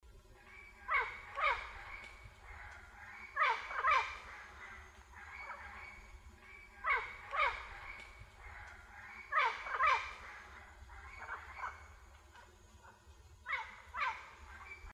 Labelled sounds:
Yellow-crowned Amazon (Amazona ochrocephala)
- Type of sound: song
- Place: Mata da Ozara, São Sebastião do Tocantins, Tocantins, Brazil
- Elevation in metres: 110
- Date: 2014-06-29 07:30